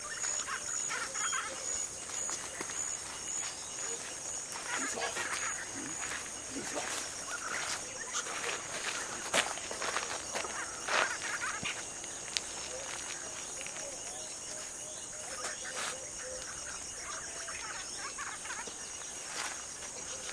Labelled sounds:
Simple Greenbul (Chlorocichla simplex)
- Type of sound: call, song
- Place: Track W of R82. Farmbush. Near Odumase Abrafo. Near Kakum NP., Ghana
- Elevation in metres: 140
- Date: 2017-11-23 17:23